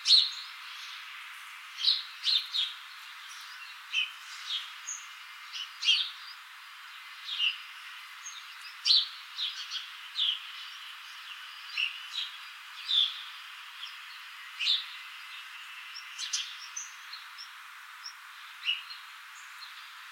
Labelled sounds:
Common Chaffinch (Fringilla coelebs)
- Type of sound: alarm call